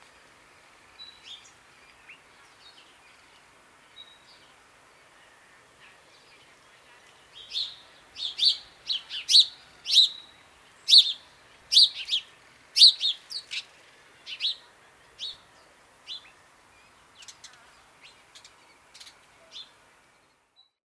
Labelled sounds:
House Sparrow (Passer domesticus)
- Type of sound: call